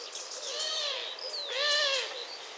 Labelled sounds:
Eurasian Collared Dove (Streptopelia decaocto)
- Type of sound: flight call
- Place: Davron, Yvelines, Île-de-France, France
- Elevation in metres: 110
- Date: 2020-05-02 08:00